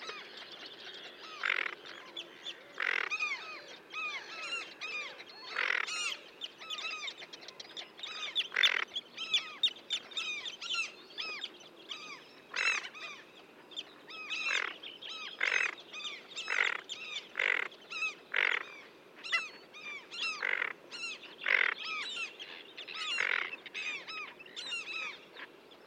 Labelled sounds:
Tufted Duck (Aythya fuligula)
- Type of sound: call